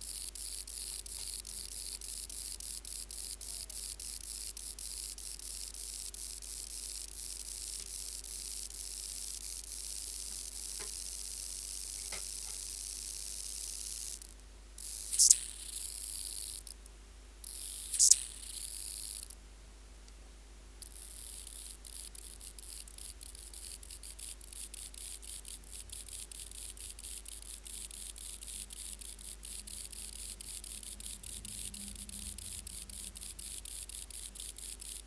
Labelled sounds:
Chorthippus karelini
- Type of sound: courtship song